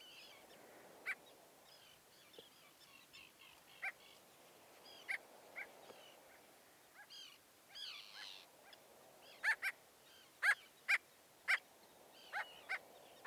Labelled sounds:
Bridled Tern (Onychoprion anaethetus)
- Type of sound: flight call